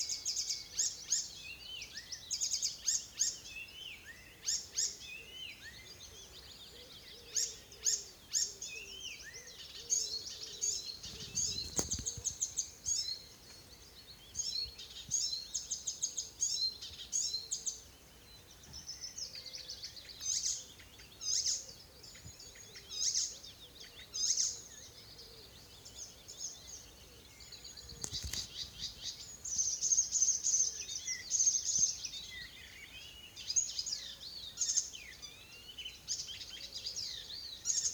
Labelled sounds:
Icterine Warbler (Hippolais icterina)
- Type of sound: song